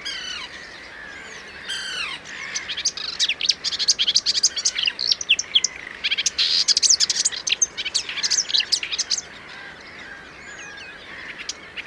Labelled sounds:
Marsh Warbler (Acrocephalus palustris)
- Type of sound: song